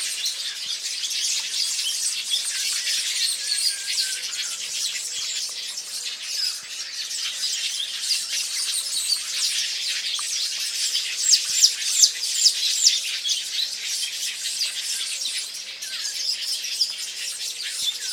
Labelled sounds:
Maxwell's Black Weaver (Ploceus albinucha)
- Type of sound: call